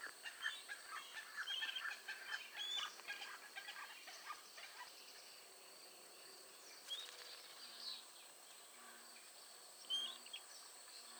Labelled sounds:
Northern Beardless Tyrannulet (Camptostoma imberbe)
- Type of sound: call